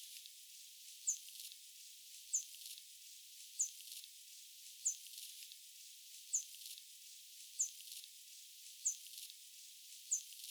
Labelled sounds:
American Tree Sparrow (Spizelloides arborea)
- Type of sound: call
- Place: Staffanstorp, Staffanstorp, Skåne län, Sweden
- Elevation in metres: 10
- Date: 2016-11-12 14:00
- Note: I have used the high pass filter in audacity at 3000Hz to remove some disturbing airplane noise. I have also multiplied one single call. This means that the intervals between the calls is inaccurate. This is the first record in Europe for this species